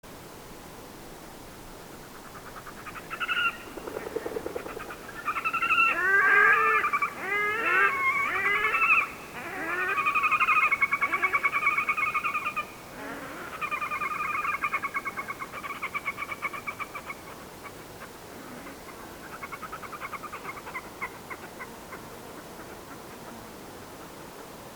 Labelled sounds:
Red-necked Grebe (Podiceps grisegena)
- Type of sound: duet
- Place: Momskiy Natsional'nyy Ulus, Sakha Republic, Russian Federation
- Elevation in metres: 500
- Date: 2021-06-13 04:00